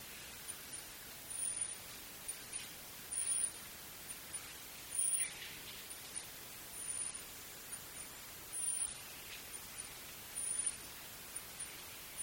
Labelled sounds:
Bornean Stubtail (Urosphena whiteheadi)
- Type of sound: call, song
- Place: Mount Kinabalu, Bukit Ular trail, Sabah, Borneo, Malaysia
- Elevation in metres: 1900
- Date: 2015-04-09 14:30